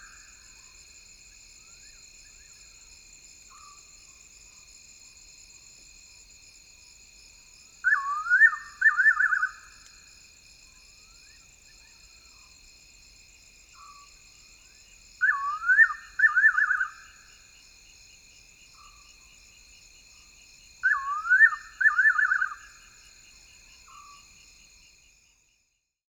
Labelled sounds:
Fiery-necked Nightjar (Caprimulgus pectoralis)
- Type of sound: song